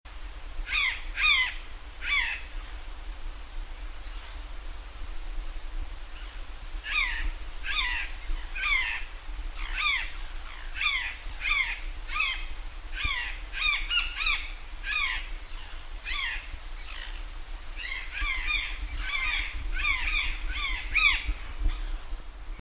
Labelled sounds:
Azure Jay (Cyanocorax caeruleus)
- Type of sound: song
- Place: Parque Municipal da Lagoa do Peri, Florianópolis, Santa Catarina, Brazil
- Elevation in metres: 30
- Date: 2010-03-10